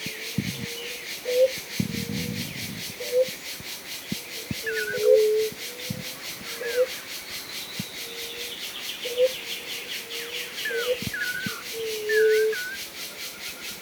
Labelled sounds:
Blue Ground Dove (Claravis pretiosa)
- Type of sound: song
- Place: Mana Dulce, Cundinamarca, Colombia
- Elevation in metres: 380
- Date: 2020-04-05 16:30